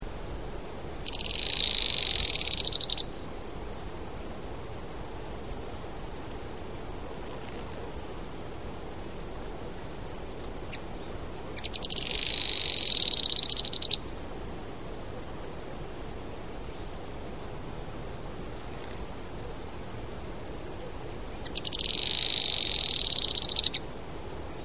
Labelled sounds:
Rusty-vented Canastero (Asthenes dorbignyi)
- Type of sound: song
- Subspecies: consobrina
- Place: Along road down to the Río Khatu; near Inquisivi, La Paz, Bolivia
- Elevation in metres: 2050
- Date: 1994-01-28 7:00